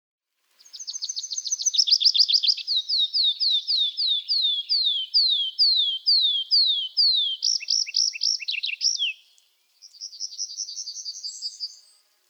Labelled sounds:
Tree Pipit (Anthus trivialis)
- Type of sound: song
- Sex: male
- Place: Elverum, Hedmark, Norway
- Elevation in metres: 200
- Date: 2014-05-24 12:00